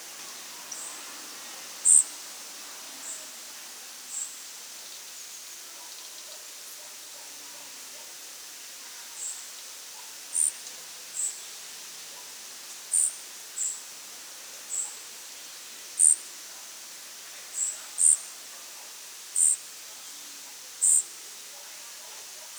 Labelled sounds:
Mediterranean Flycatcher (Muscicapa tyrrhenica)
- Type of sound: call